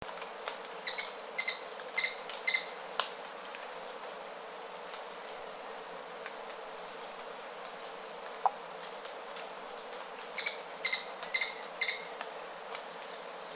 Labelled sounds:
Eye-ringed Tody-Tyrant (Hemitriccus orbitatus)
- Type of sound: song
- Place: Angatuba, São Paulo, Brazil
- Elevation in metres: 600
- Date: 2016-06-16 06:30
- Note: FCF0989 - Fonoteca Casa da Floresta